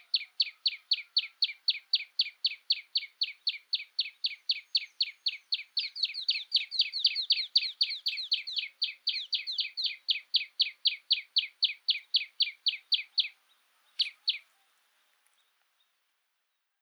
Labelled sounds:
Common Tailorbird (Orthotomus sutorius)
- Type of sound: song